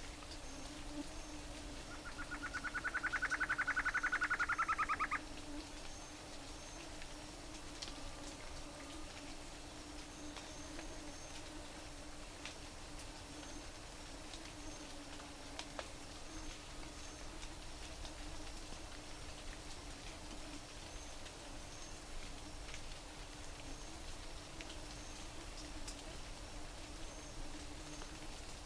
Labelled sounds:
Amazonian Antshrike (Thamnophilus amazonicus)